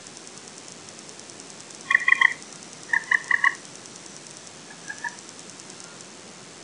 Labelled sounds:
Common Moorhen (Gallinula chloropus)
- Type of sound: nocturnal flight call
- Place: Solsonès (near Solsona), Lleida, Catalunya, Spain
- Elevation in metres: 700
- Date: 2020-04-11 03:30